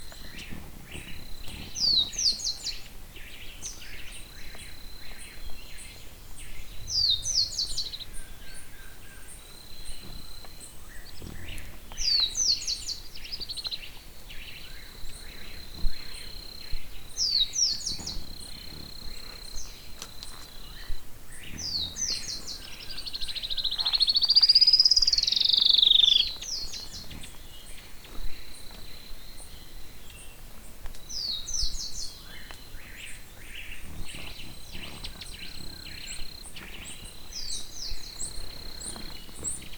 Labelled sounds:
Bolivian Brushfinch (Atlapetes rufinucha)
- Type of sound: song
- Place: Apa-Apa, La Paz, BO, Bolivia
- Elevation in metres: 2400
- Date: 2005-12-05 06:13
- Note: Habitat: Cloudforest. Weather: Drizzling. Perch height: 3m. Distance to observer: 15m. Id-ed by: Sight. Sex of main vocalizer: ?. Number vocalizing: 1